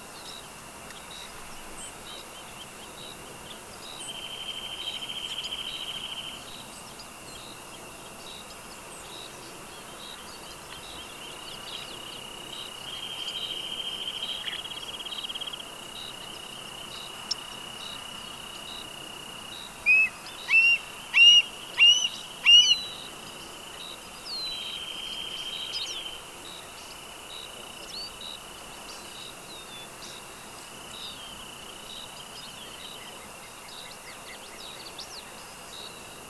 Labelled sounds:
Red-tailed Hawk (Buteo jamaicensis)
- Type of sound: call